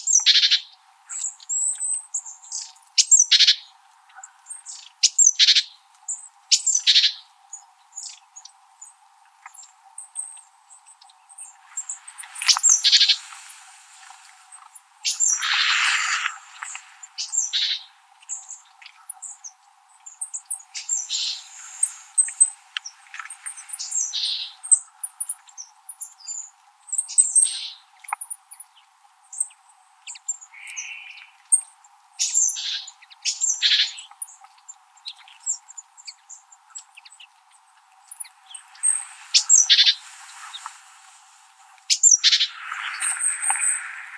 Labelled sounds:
Great Tit (Parus major)
- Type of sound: call